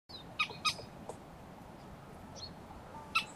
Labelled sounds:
Common Moorhen (Gallinula chloropus)
- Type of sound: call
- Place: Dahme-Spreewald (near Heidesee), Brandenburg, Germany
- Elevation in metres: 40
- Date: 2015-10-07 09:10